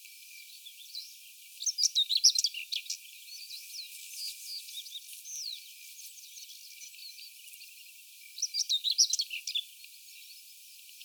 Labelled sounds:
Common Whitethroat (Curruca communis)
- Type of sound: song